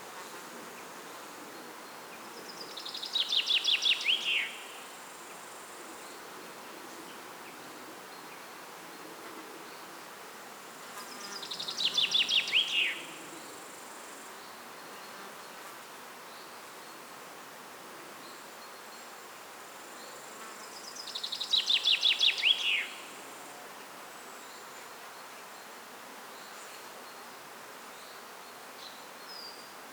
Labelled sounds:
Common Chaffinch (Fringilla coelebs)
- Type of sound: song